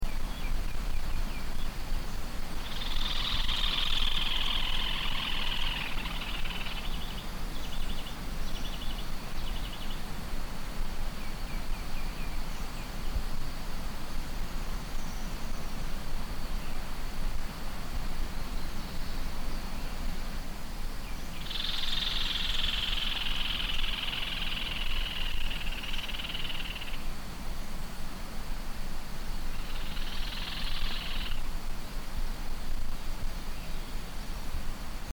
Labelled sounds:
White-throated Crake (Laterallus albigularis)
- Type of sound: song
- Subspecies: albigularis
- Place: Mindo, Pichincha, Ecuador
- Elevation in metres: 1300
- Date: 2004-11-03 7:15